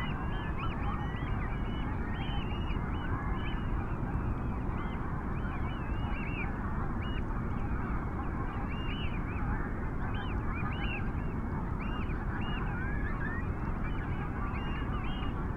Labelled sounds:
Pink-footed Goose (Anser brachyrhynchus)